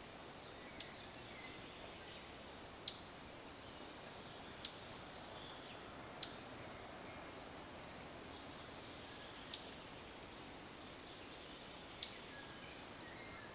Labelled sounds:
Collared Flycatcher (Ficedula albicollis)